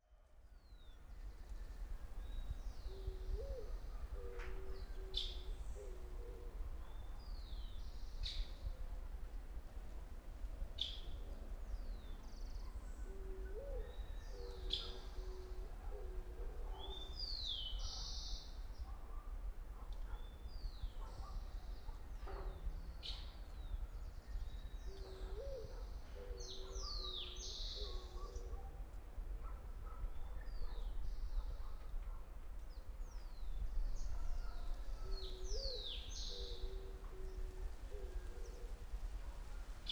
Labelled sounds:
Eared Dove (Zenaida auriculata)
- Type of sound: song
- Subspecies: hypoleuca
- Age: adult
- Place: Hoya de Loja - Área Urbana (San Francisco), Ecuador
- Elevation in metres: 2100
- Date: 2021-04-15 08:00